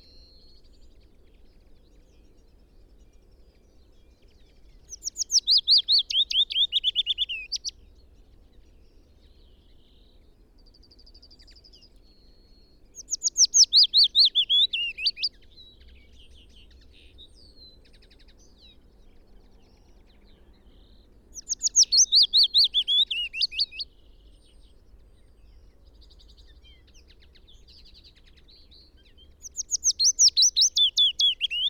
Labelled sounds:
Willow Warbler (Phylloscopus trochilus)
- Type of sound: song